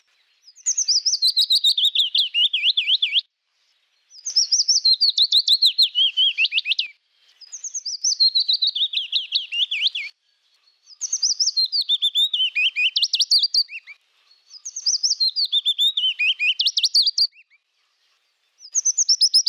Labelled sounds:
Willow Warbler (Phylloscopus trochilus)
- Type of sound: song
- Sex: male
- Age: adult
- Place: Sérandon, Corrèze, Nouvelle-Aquitaine, France
- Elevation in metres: 500
- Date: 2021-05-10 09:00